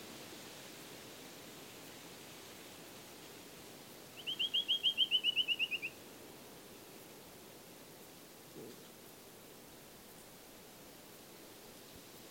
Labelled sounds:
Rufous-backed Antvireo (Dysithamnus xanthopterus)
- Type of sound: song
- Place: Doutor Pedrinho, Santa Catarina, Brazil
- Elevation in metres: 850
- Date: 2018-07-07 11:00